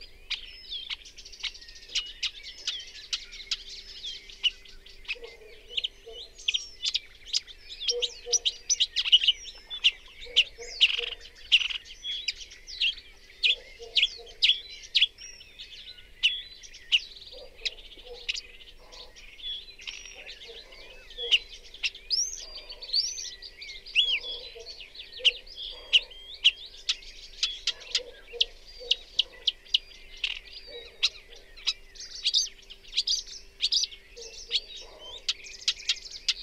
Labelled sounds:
Marsh Warbler (Acrocephalus palustris)
- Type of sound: song